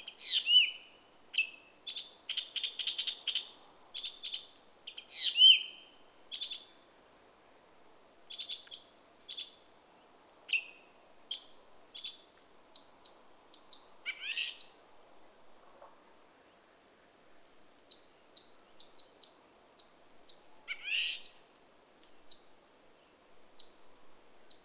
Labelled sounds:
Blyth's Reed Warbler (Acrocephalus dumetorum)